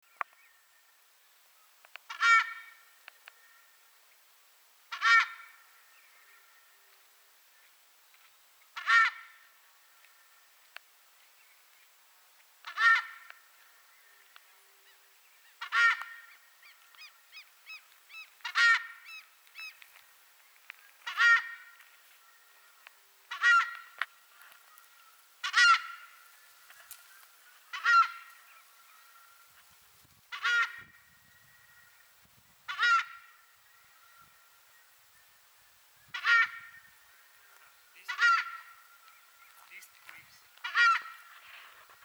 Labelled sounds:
Southern Screamer (Chauna torquata)
- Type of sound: call
- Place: Metán, Salta, Argentina
- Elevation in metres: 460
- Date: 2017-09-18 11:00
- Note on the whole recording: A single Southern Screamer on edge of small pond, sitting on small dead tree about 4 meters above ground. There is a rocky outcropping behind the Screamer that produces an echo. Several small unidentified birds are heard in the background. Partial clouds, dry, temperatures in low 20s